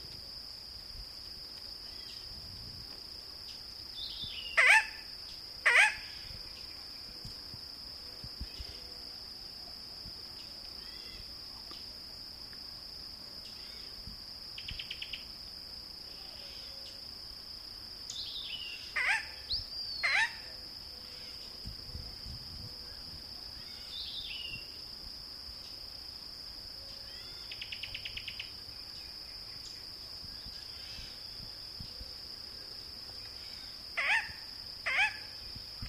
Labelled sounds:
Cuban Green Woodpecker (Xiphidiopicus percussus)
- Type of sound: song